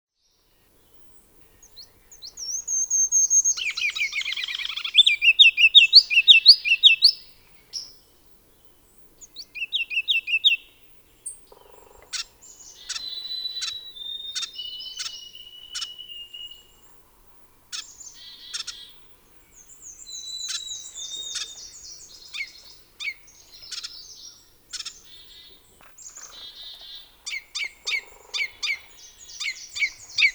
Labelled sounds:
Ruby-crowned Kinglet (Corthylio calendula)
- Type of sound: call, song
- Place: Chase Brook Bridge, North Maine Woods, Aroostook Co., Maine, United States
- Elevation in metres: 224
- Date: 2010-05-10 8:45